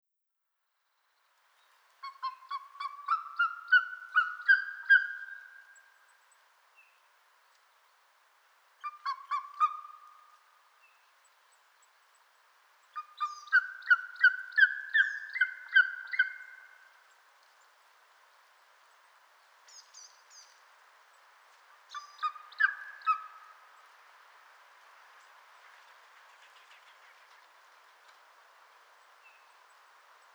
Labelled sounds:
Golden Eagle (Aquila chrysaetos)
- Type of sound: begging call, call
- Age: juvenile
- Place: Gotland, Gotlands län, Sweden
- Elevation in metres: 30
- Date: 2018-07-08 12:55
- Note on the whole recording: 0,00 - 0.33 sek. Adult bird, probably it is some kind of contact call of directed at the juvenil (most likely) or to the other parent. 0.33 - end. Call of near fledged juvenil on nest